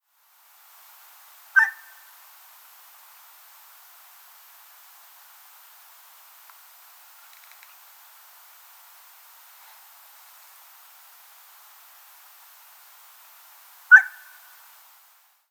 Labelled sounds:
Moustached Turca (Pteroptochos megapodius)
- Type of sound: call
- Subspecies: megapodius
- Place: Quebrada Perro Muerto, Santiago, Región Metropolitana, Chile
- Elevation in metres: 1700
- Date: 2017-07-30 08:30